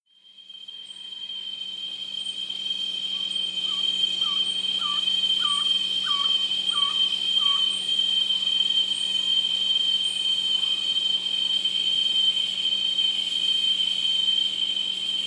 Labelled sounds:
Red-naped Trogon (Harpactes kasumba)
- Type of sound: song
- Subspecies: kasumba
- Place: Taman Negara National Park, Malaysia
- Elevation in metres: 110
- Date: 1988-03-01 10:00